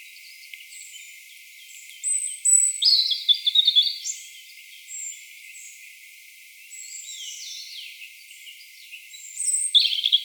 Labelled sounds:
European Robin (Erithacus rubecula)
- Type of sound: song